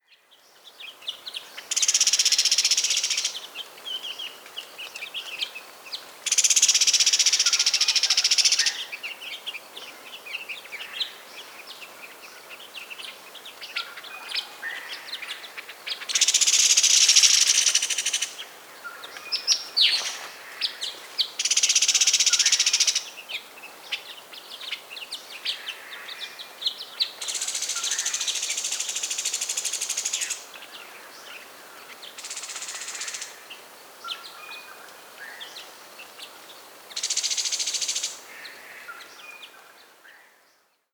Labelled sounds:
Grey-headed Parrotbill (Psittiparus gularis)
- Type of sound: call
- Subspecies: transfluvialis
- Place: Doi Pha Hom Pok National Park (Doi Lang East), Thailand
- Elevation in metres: 1800
- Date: 2020-12-17 16:23
- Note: Flock of 32 individuals